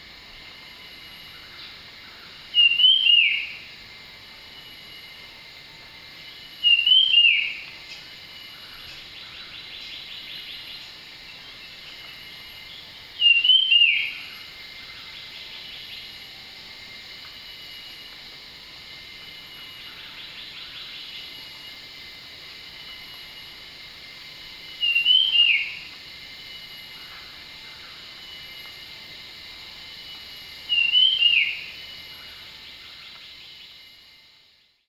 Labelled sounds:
Puff-throated Babbler (Pellorneum ruficeps)
- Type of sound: song